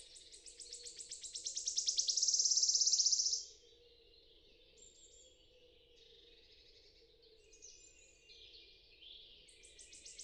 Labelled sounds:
Wood Warbler (Phylloscopus sibilatrix)
- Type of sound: song